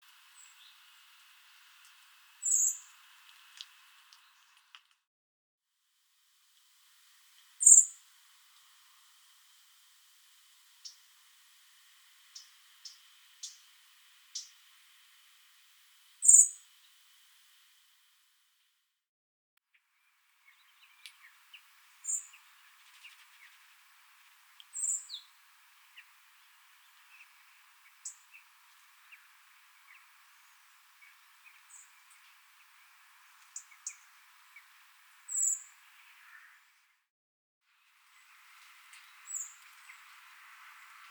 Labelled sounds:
Common Blackbird (Turdus merula)
- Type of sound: call
- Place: Mława (near Mlawa), Mława County, Masovian Voivodeship, Poland
- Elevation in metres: 140
- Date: 2013-09-14 14:00
- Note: Habitat: garden. Olympus LS-3